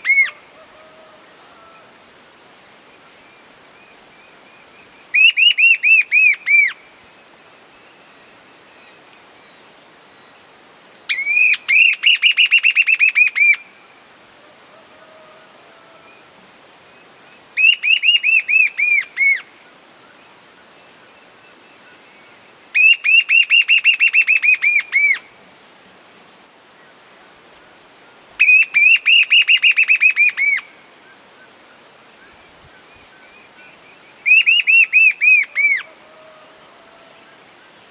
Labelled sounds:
Narrow-billed Woodcreeper (Lepidocolaptes angustirostris)
- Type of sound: song